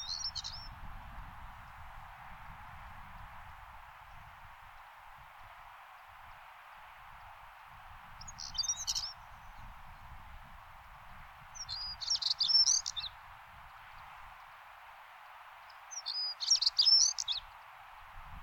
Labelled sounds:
European Stonechat (Saxicola rubicola)
- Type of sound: subsong